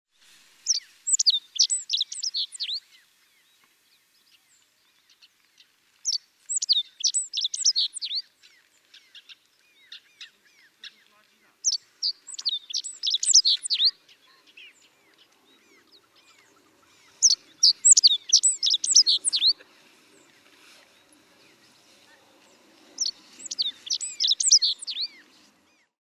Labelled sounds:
Godlewski's Bunting (Emberiza godlewskii)
- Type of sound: song
- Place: Dry mountains around Xining, Qinghai, China
- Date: 2019-07-05 07:00